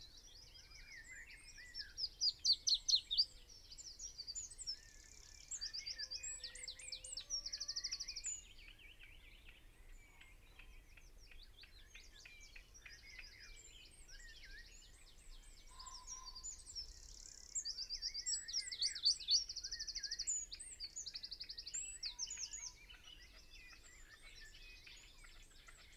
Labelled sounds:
Willow Warbler (Phylloscopus trochilus)
- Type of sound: song
- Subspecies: trochilus
- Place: Ryedale District, (near West Lutton), North Yorkshire, England, United Kingdom
- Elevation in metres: 100
- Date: 2020-04-12 05:43